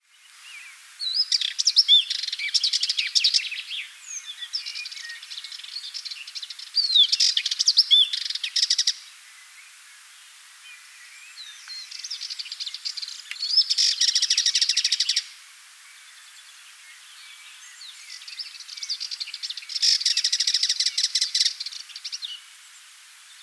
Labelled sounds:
Sardinian Warbler (Curruca melanocephala)
- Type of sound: song
- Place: Iraklio, Crete, Crete Region, Greece
- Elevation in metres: 800
- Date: 2018-05-12 10:01